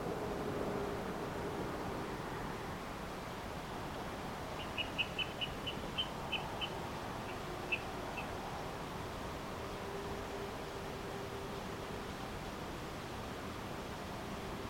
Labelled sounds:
Water Rail (Rallus aquaticus)
- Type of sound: nocturnal flight call
- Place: Wimborne Dorset, United Kingdom
- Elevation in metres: 20
- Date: 2021-06-30 00:00
- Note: Anyone able to inform what species made this call please , or the direction to which species to look up. Some noise reduction , did wonder if young Moorhen?Edit id now confirmed as Water Rail